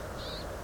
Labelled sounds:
Brambling (Fringilla montifringilla)
- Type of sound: flight call
- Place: Arrondissement de Poitiers (near Liniers), Vienne, Nouvelle-Aquitaine, France
- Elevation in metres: 130
- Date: 2021-10-27 08:00